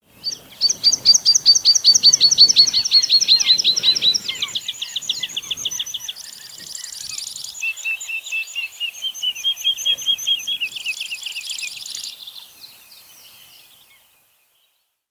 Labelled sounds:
Meadow Pipit (Anthus pratensis)
- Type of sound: song
- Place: Kuusamo, Koillismaa, Northern Ostrobothnia, Finland
- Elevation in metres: 300
- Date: 2008-06-04 07:00